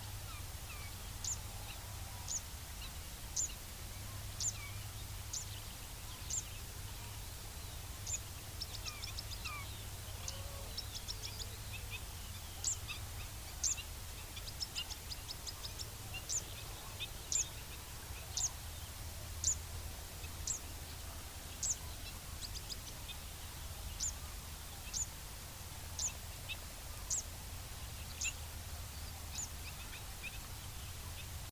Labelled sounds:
Zitting Cisticola (Cisticola juncidis)